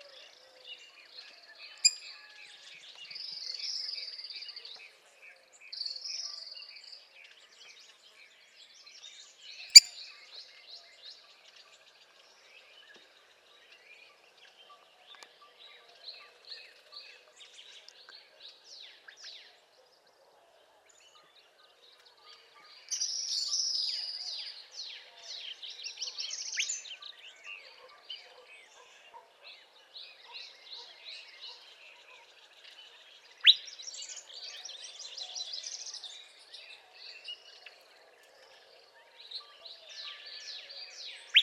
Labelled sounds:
Curve-billed Thrasher (Toxostoma curvirostre)
- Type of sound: call